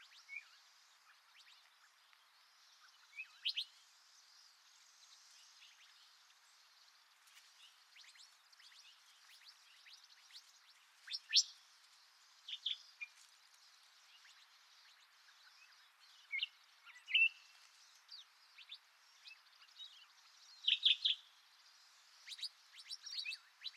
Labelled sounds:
Curve-billed Thrasher (Toxostoma curvirostre)
- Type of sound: call